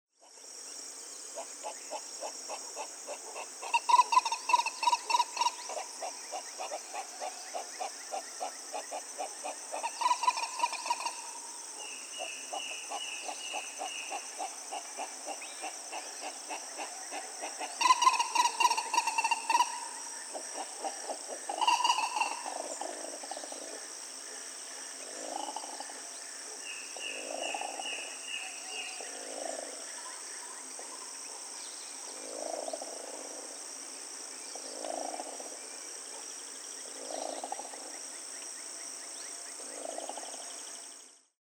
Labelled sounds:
Green Ibis (Mesembrinibis cayennensis)
- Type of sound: song
- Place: Galion savannah, French Guiana
- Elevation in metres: 5
- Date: 2012-06-12 06:44